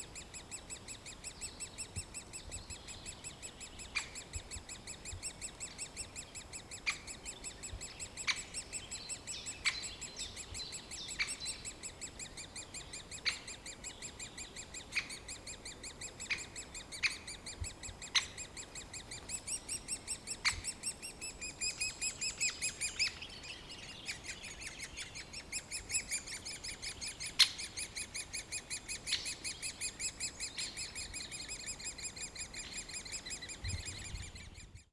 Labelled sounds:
Great Spotted Woodpecker (Dendrocopos major)